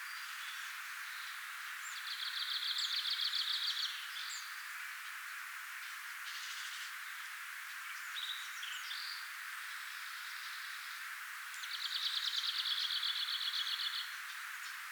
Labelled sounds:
Arctic Warbler (Phylloscopus borealis)
- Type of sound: song